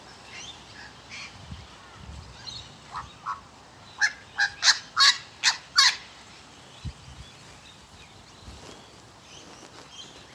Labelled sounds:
Little Wattlebird (Anthochaera chrysoptera)
- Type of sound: song
- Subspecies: chrysoptera
- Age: adult
- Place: Redcliffe, Moreton Bay Region, Queensland, Australia
- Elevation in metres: 0
- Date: 2020-09-18 14:10
- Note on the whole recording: calls made during somewhat aggressive displays, chasing one another and being chased by Noisy Miners; some quite mewing notes; beak snapping heard also